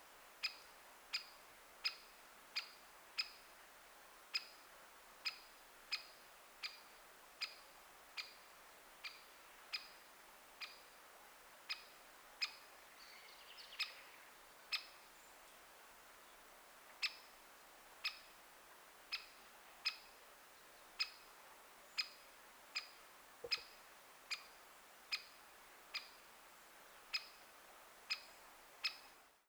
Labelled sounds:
Great Spotted Woodpecker (Dendrocopos major)
- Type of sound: call